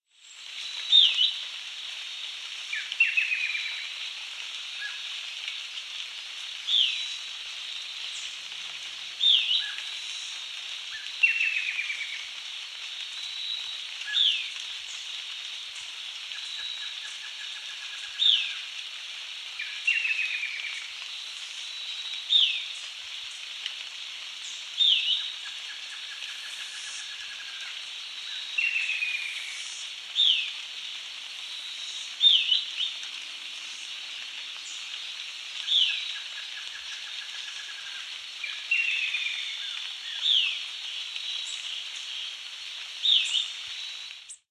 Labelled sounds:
Euler's Flycatcher (Lathrotriccus euleri)
- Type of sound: dawn song
- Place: Abra Patricia road, San Martín, Peru
- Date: 2007-12-31 06:20
- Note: ID certainty 90%. (Archiv. tape 524 side A track 3 seq. A)